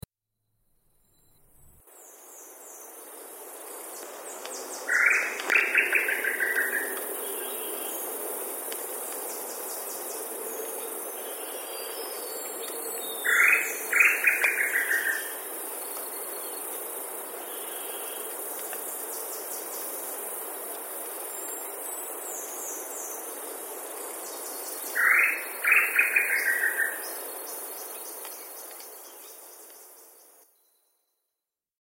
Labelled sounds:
Tataupa Tinamou (Crypturellus tataupa)
- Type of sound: call
- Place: Águas da Prata, SP, Brazil
- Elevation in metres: 900
- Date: 2010-02-05 06:20